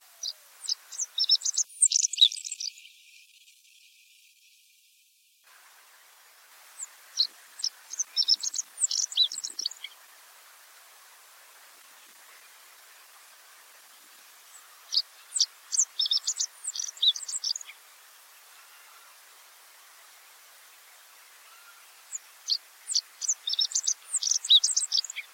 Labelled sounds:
Godlewski's Bunting (Emberiza godlewskii)
- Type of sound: song
- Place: Qinghai; Nanqian Forest, China
- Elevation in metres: 3800
- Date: 2005-06-11
- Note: Previously published on AVoCet as AV4185. Certainty: seen. ID determined by: 100%. GPS: Threatened Birds of Asia. noise reduction